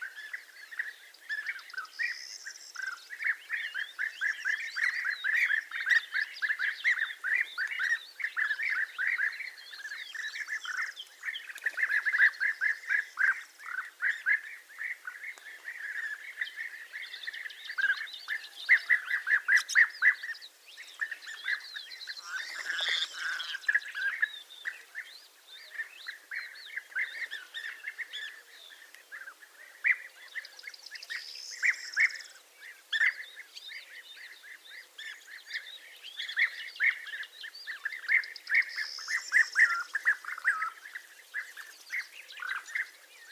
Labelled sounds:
European Bee-eater (Merops apiaster)